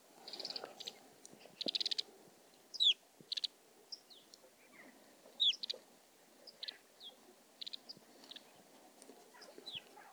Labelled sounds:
Lapland Longspur (Calcarius lapponicus)
- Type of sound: call
- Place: Khurkh Bird Ringing Station, Binder, Khentii, Mongolia
- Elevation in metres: 1100
- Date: 2018-09-18 08:00